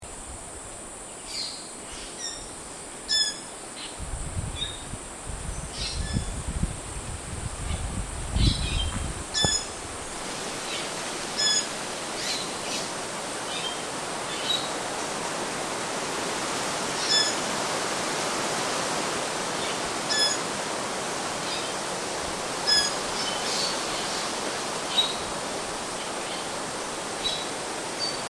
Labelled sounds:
Asian Glossy Starling (Aplonis panayensis)
- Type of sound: call
- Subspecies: panayensis
- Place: Siquijor; Bandila, Philippines
- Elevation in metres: 480
- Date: 2010-05-10
- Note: Previously published on AVoCet as AV10752. Certainty: 100%. ID determined by: not specifically indicated; recordist normally sees birds recorded and indicates if any question. GPS: recordist's estimate